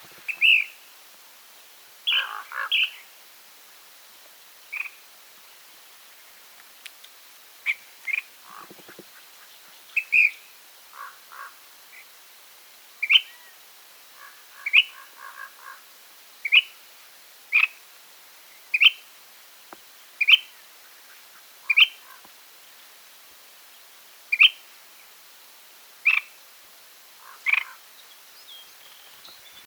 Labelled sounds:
Ash-throated Flycatcher (Myiarchus cinerascens)
- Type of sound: call